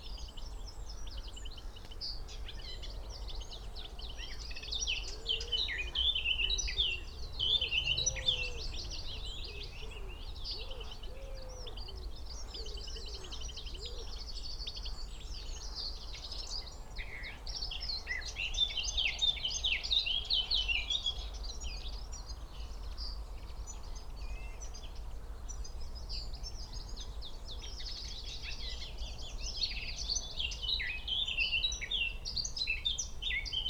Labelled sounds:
Eurasian Blackcap (Sylvia atricapilla)
- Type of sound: song